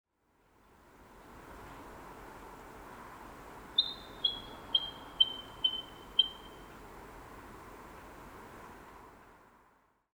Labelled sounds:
Little Grebe (Tachybaptus ruficollis)
- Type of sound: nocturnal flight call
- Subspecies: poggei
- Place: Tianlin Community, Shanghai, China
- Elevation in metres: 10
- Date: 2022-06-06 00:09